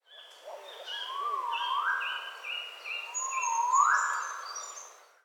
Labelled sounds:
Magnificent Riflebird (Ptiloris magnificus)
- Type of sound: song
- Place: Iron Range NP, Queensland, Australia
- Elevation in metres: 40
- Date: 2013-07-23 07:00
- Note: Recording modified slightly: high pass filtering (< 1000 Hz), some noise removal, amplifying